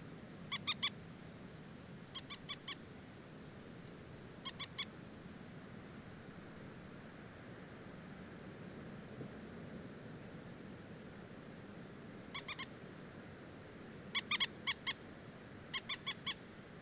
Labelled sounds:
Common Moorhen (Gallinula chloropus)
- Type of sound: nocturnal flight call